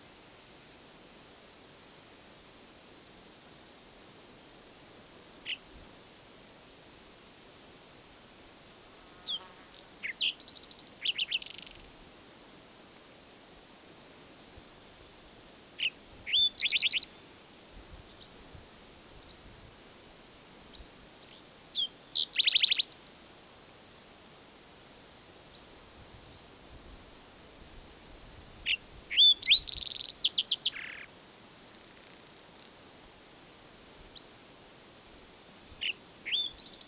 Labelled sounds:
Green-tailed Towhee (Pipilo chlorurus)